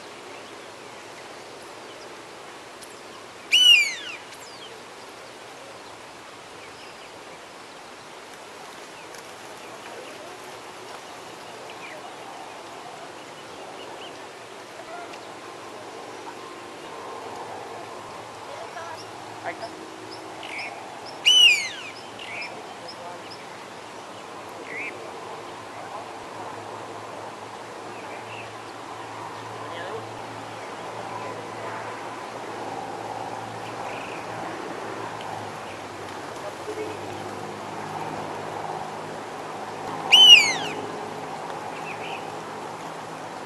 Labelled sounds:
Grey-lined Hawk (Buteo nitidus)
- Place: Tocópero, Tocópero, Falcón, Venezuela
- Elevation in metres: 150
- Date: 2018-06-18 09:00